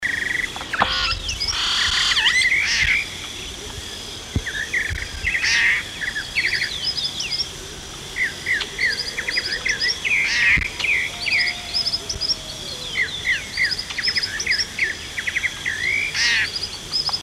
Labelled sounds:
Oriole Blackbird (Gymnomystax mexicanus)
- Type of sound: song
- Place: Finca La Pradera, Parroquia Remolinos, Municipio Puerto Lopez, Meta, Colombia
- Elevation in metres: 400
- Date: 2000-04-17